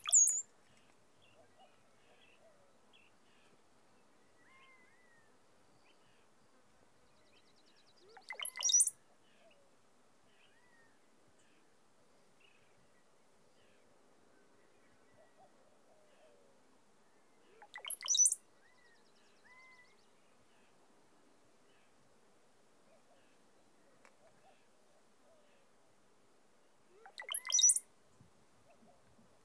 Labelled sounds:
Brown-headed Cowbird (Molothrus ater)
- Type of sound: song